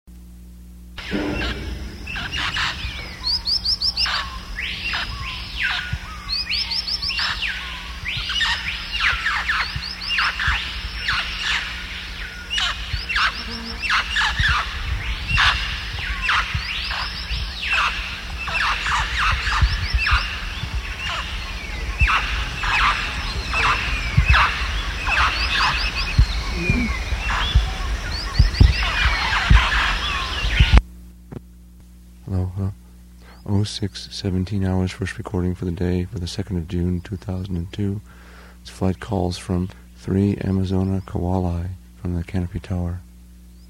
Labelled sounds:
Kawall's Amazon (Amazona kawalli)
- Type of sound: call
- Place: Cristalino Jungle Lodge, MT, Brazil
- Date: 2002-06-02 6:17
- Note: flight calls of three ind